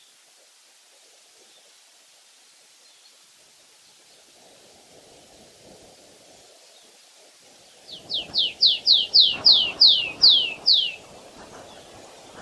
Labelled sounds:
Tree Pipit (Anthus trivialis)
- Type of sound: song